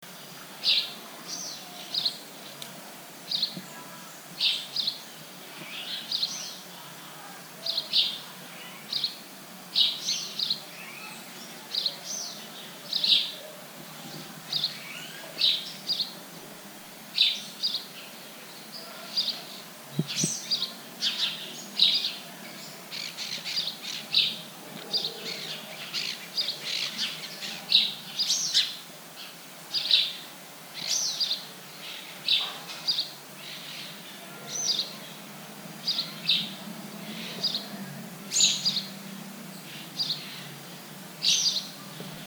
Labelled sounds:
House Sparrow (Passer domesticus)
- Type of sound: call
- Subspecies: domesticus
- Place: Área urbana - Itapebi, Bahia, Brazil
- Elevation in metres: 190
- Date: 2016-08-29 15:00